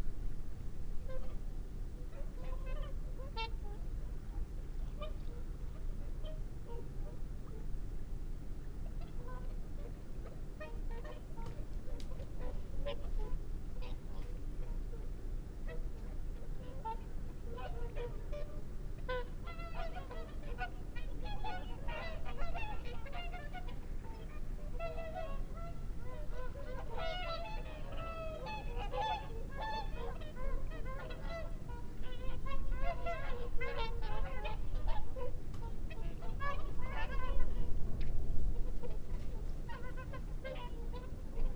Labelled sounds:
Whooper Swan (Cygnus cygnus)